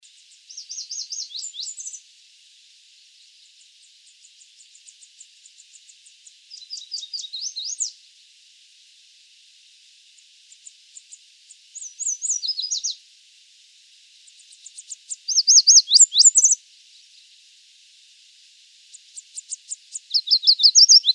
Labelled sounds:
American Yellow Warbler (Setophaga aestiva)
- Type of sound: call, dawn song
- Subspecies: morcomi
- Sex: male
- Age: adult
- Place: Kingston Canyon, Toiyabe Range, Nevada, United States
- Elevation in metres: 2100
- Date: 2018-06-07 05:15
- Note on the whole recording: different from any recorded before; morcomi; giving a series of high chips before most songs, sometimes quite long; noisy stream partly filtered